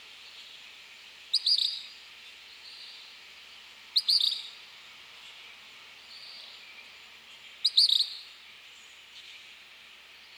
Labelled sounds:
Grey Kingbird (Tyrannus dominicensis)